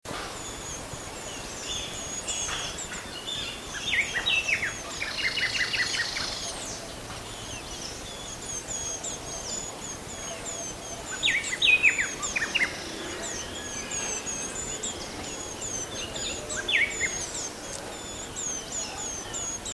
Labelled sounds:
Abyssinian Catbird (Sylvia galinieri)
- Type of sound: song
- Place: Addis Ababa, Ethiopia
- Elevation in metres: 2340
- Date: 2009-12-26